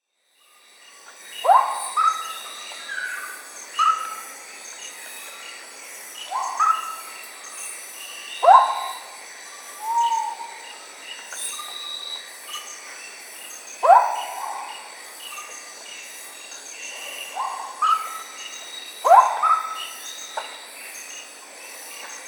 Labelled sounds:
Sunda Scops Owl (Otus lempiji)
- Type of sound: song
- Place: Rainforest Discovery Centre, Sandakan, Sabah, Malaysia
- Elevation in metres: 50
- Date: 2015-07-21 20:00